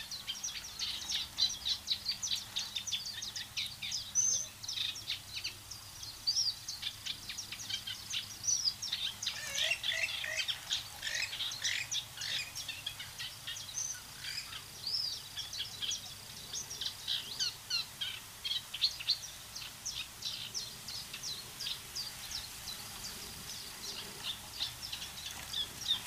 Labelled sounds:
African Reed Warbler (Acrocephalus baeticatus)
- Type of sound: song